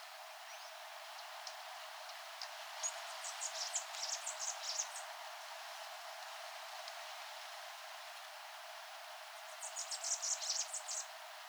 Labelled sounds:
Bananaquit (Coereba flaveola)
- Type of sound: song